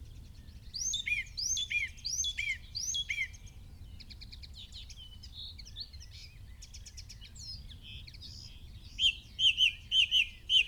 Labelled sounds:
Song Thrush (Turdus philomelos)
- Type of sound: song